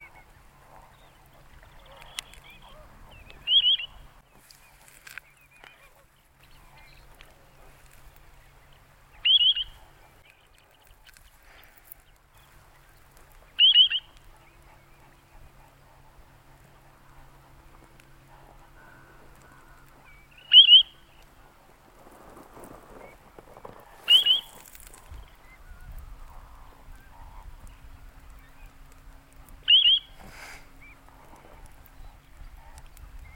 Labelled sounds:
Terek Sandpiper (Xenus cinereus)
- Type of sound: call
- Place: Barr al Hikman, Oman
- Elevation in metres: 0
- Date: 2013-02-01 09:00